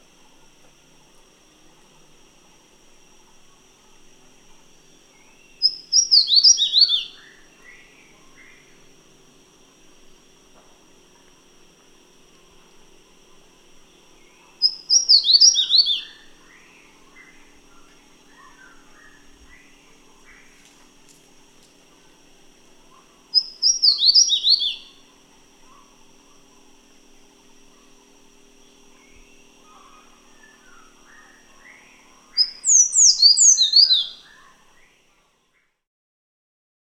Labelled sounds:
Limestone Leaf Warbler (Phylloscopus calciatilis)
- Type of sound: song